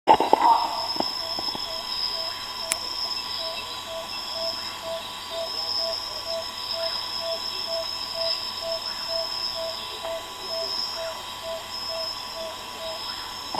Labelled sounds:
Tawny-bellied Screech Owl (Megascops watsonii)
- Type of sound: song
- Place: Tahuayo Lodge, Loreto, Peru
- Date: 2002-08-16
- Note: recorded during darkness